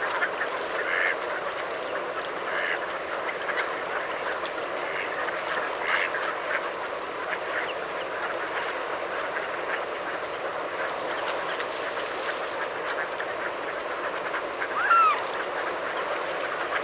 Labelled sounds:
Mute Swan (Cygnus olor)
- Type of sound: song